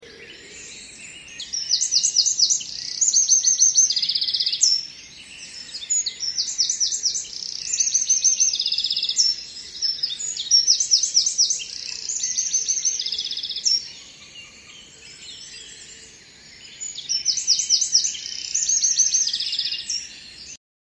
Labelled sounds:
Eurasian Wren (Troglodytes troglodytes)
- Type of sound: song
- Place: Ternand, Rhône, Auvergne-Rhône-Alpes, France
- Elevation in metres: 600
- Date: 2019-02-26 07:30